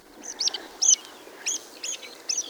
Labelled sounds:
Water Pipit (Anthus spinoletta)
- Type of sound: flight call
- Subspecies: coutellii
- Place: Meghri, Syunik Province, Armenia
- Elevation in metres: 650
- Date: 2015-05-22